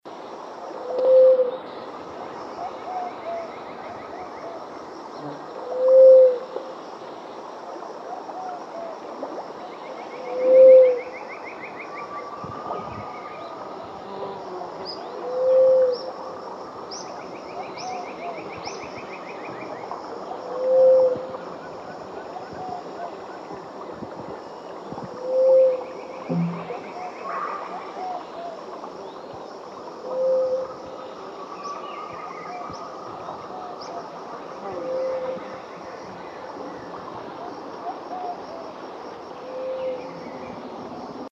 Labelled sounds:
Grey-fronted Dove (Leptotila rufaxilla)
- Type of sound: song
- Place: Rio Cuchichá, Parque Estadual Chandless, Manoel Urbano, Acre, Brazil
- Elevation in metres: 190
- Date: 2008-02-24 9:06